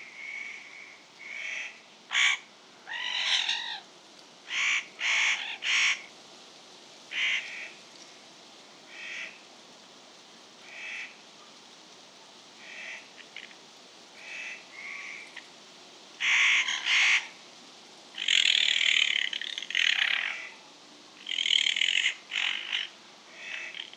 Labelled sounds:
Spotted Nutcracker (Nucifraga caryocatactes)
- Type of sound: call